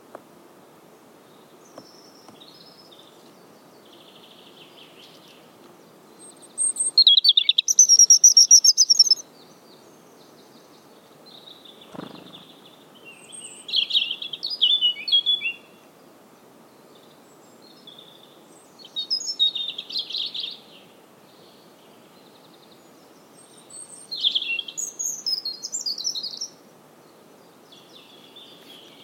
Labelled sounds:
European Robin (Erithacus rubecula)
- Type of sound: song